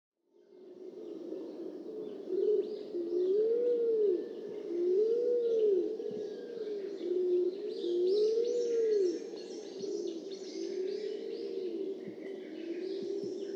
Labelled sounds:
Japanese Wood Pigeon (Columba janthina)